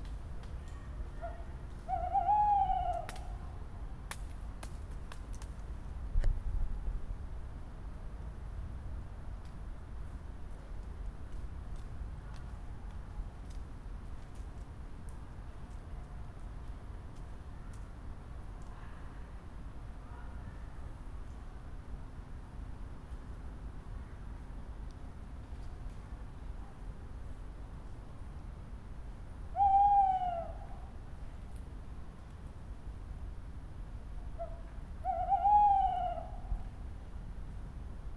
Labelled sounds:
Tawny Owl (Strix aluco)
- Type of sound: song